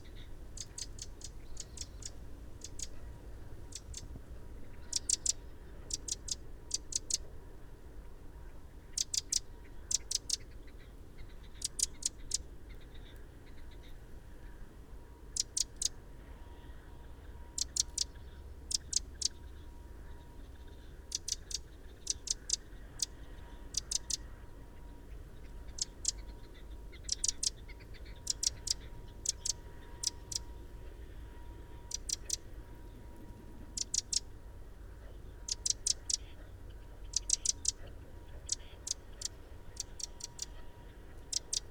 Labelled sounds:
Eurasian Wren (Troglodytes troglodytes)
- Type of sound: call, song
- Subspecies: troglodytes
- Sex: male
- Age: adult
- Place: Ryedale District (near Helperthorpe), North Yorkshire, England, United Kingdom
- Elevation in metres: 100
- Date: 2020-10-19 06:59
- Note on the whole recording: Wren call ... song ... dpa 4060s in parabolic to MixPre3 ... not edited ... background noise